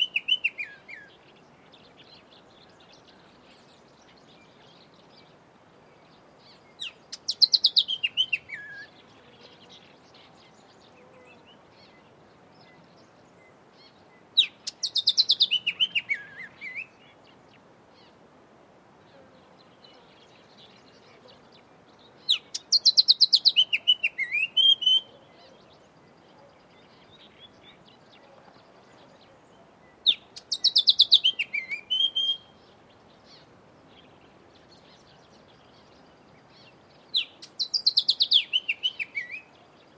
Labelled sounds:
Chestnut-vented Warbler (Curruca subcoerulea)
- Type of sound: song